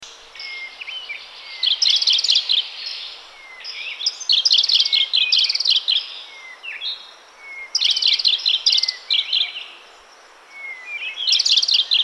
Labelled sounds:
Yellow-throated Apalis (Apalis flavigularis)
- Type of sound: song
- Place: Zomba Plateau, Southern Region, Malawi
- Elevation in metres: 1500
- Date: 2015-12-09 07:53